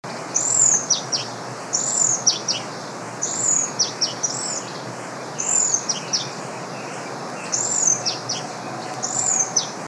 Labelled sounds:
Mountain Wren (Troglodytes solstitialis)
- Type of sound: call
- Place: 1 km ne. Saila Pata; Ayopaya range (Cochabamba), Bolivia
- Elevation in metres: 3200
- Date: 1997-10-13 5:45
- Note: Ref: NK CLXIIB 481-499